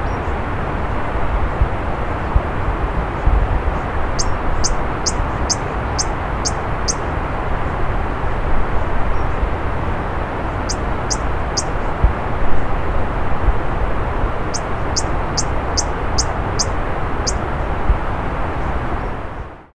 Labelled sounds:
Sparkling Violetear (Colibri coruscans)
- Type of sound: song